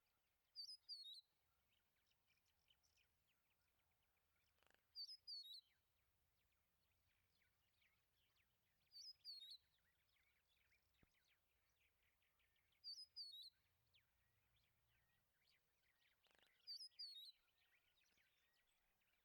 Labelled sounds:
Rufous-naped Lark (Mirafra africana)
- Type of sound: call
- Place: graasland areas, Biddulphsberg, Free State, South Africa
- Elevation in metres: 1600
- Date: 2018-09-21 06:30